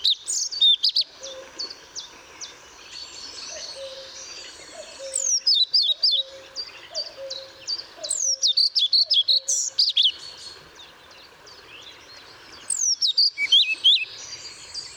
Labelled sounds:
European Pied Flycatcher (Ficedula hypoleuca)
- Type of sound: song